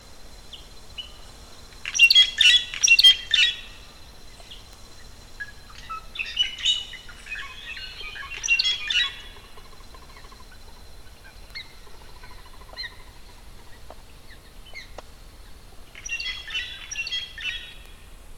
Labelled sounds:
Golden-tufted Mountain Grackle (Macroagelaius imthurni)
- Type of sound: song
- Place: Upper escalera, Bolivar, Venezuela
- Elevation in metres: 1000
- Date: 2002-07-27 05:30
- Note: ID certainty 100%. (Archiv. tape 154 side A track 3 seq. A)